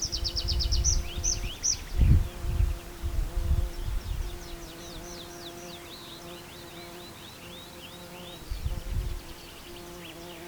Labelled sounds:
Tree Pipit (Anthus trivialis)
- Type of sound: song